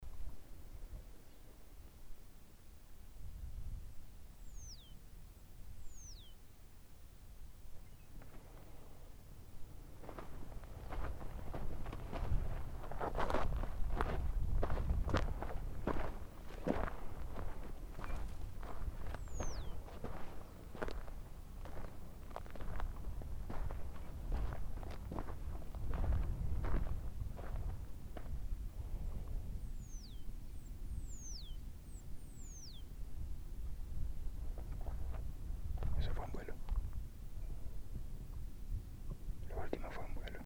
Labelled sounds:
Band-tailed Sierra Finch (Porphyrospiza alaudina)
- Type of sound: song
- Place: Alrededores de Laguna Colorada, a 10 km al SE de La Quiaca, Jujuy, Argentina
- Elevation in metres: 3500
- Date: 2012-02-14 12:00